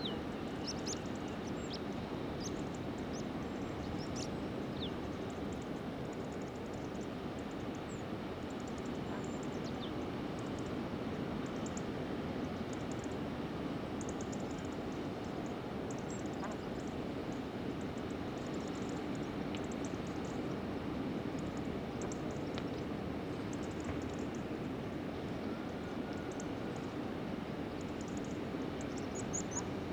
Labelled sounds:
Brant Goose (Branta bernicla)
- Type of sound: call